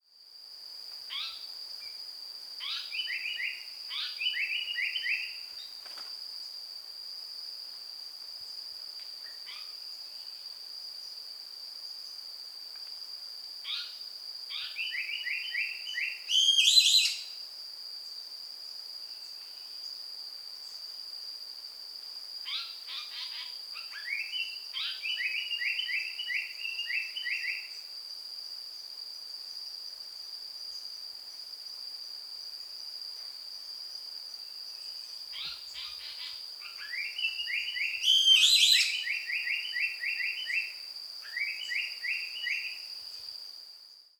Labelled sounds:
Japanese Paradise Flycatcher (Terpsiphone atrocaudata)
- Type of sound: call, song
- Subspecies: periophthalmica
- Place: Lanyu, Taitung County, Taiwan Province, Taiwan
- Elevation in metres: 60
- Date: 2017-03-03 12:00